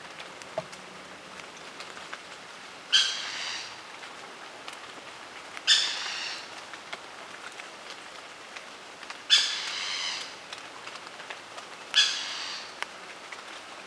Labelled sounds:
Whitehead's Broadbill (Calyptomena whiteheadi)